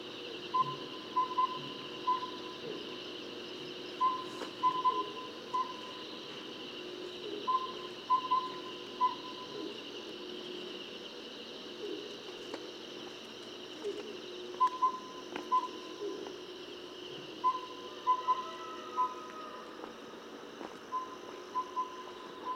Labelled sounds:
Collared Owlet (Taenioptynx brodiei)
- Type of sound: song
- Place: Meishan, Taiwan
- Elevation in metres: 850
- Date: 2021-03-19 05:30